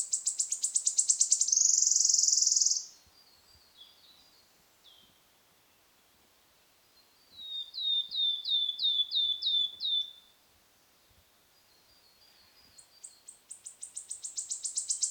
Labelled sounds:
Wood Warbler (Phylloscopus sibilatrix)
- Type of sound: song